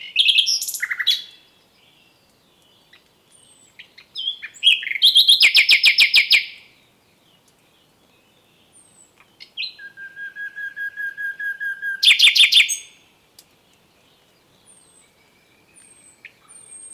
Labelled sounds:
Common Nightingale (Luscinia megarhynchos)
- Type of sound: song